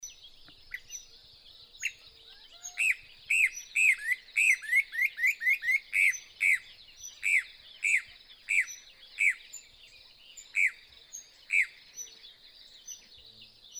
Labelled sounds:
Brown-crested Flycatcher (Myiarchus tyrannulus)
- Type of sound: call, song
- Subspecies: magister
- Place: Portal, Arizona, United States
- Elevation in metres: 1400
- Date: 2012-06-24 04:53
- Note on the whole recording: four song-call series, many whip notes in series, other calls